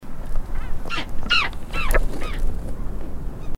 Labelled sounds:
Brown Skua (Stercorarius antarcticus)
- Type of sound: wing display on ground
- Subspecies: antarcticus
- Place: Isla Pinguino, Puerto Deseado, Santa Cruz, Argentina
- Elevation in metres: 4
- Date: 2010-12-05 9:00